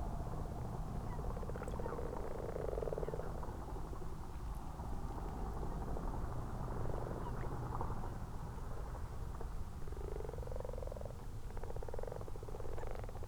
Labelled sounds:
Common Frog (Rana temporaria)
- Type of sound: advertisement call